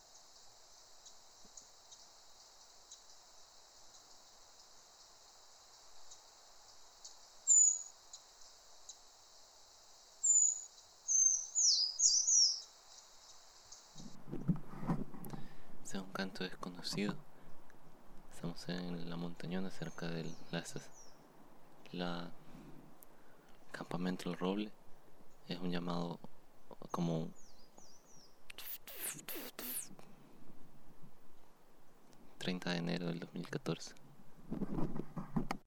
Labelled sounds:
Brown Creeper (Certhia americana)
- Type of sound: song